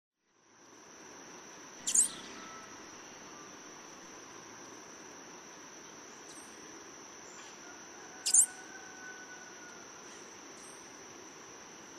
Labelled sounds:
Swallow Tanager (Tersina viridis)
- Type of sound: call
- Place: Manaure, Cesar, Colombia
- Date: 2021-11-12 16:00
- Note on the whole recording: Calls of a large group gathering in the canopy of trees in a coffee plantation